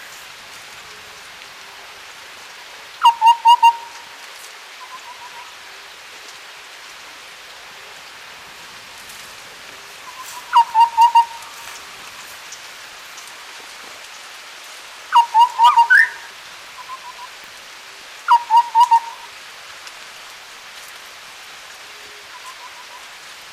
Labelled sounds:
Sri Lanka Scimitar Babbler (Pomatorhinus melanurus)
- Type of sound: song
- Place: Arrenga Pool, Nuwara Eliya, Central Province, Sri Lanka
- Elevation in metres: 2200
- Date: 2007-03-11 07:30
- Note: At least 4 birds, in middle storey of low trees, around small pond at km 23-24